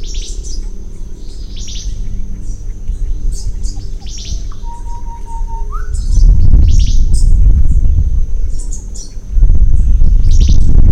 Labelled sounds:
Rufous-and-white Wren (Thryophilus rufalbus)